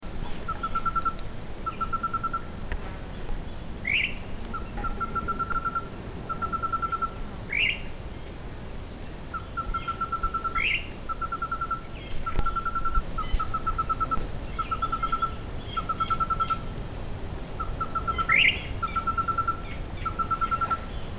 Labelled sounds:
Green Tinkerbird (Pogoniulus simplex)
- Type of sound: song
- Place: Malindi, Kilifi, Kenya
- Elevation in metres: 20
- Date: 2013-08-29 07:30
- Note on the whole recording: not very shy - usually the bird is invisible - this time very exposed - mixed forest Arabuko Sokoke - probably guest from Usambara hills